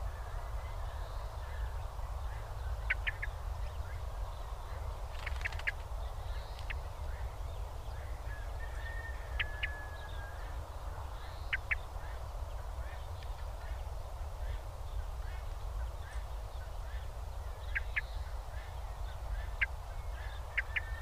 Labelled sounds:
Common Blackbird (Turdus merula)
- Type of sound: call